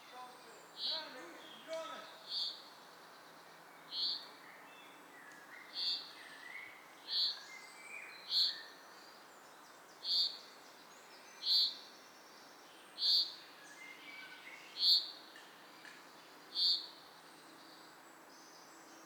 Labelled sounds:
Common Chaffinch (Fringilla coelebs)